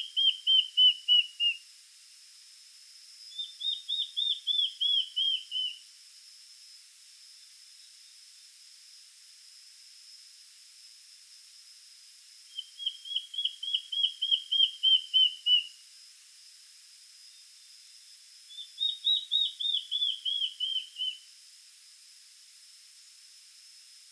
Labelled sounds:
Black-faced Antbird (Myrmoborus myotherinus)
- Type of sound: song